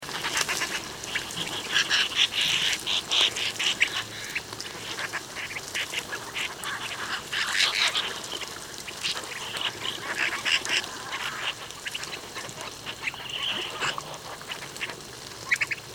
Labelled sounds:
Yellow-headed Blackbird (Xanthocephalus xanthocephalus)
- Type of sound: call
- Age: adult
- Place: Whitewater Draw WA, near McNeal, Cochise Co, Arizona, United States
- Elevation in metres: 1200
- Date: 2021-08-29 17:52
- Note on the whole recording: several hundred roosting birds in the reeds, but many also flying short distances; an impressive variety of noises